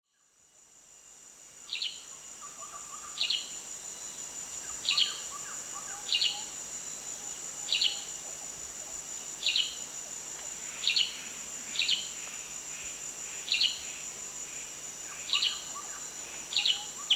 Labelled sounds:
Black-headed Bulbul (Brachypodius melanocephalos)
- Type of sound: call
- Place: Danum Valley, Sabah, Borneo, Malaysia
- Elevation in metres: 240